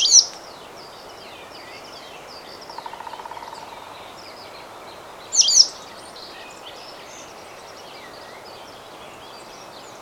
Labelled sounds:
White Wagtail (Motacilla alba)